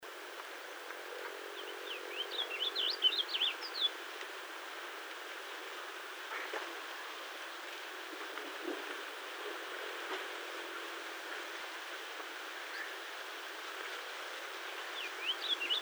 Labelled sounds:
Grey-crowned Yellowthroat (Geothlypis poliocephala)
- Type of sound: song
- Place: Mexico North of Ciudad Mante, Tamaulipas, Mexico
- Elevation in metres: 90
- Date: 1989-08-10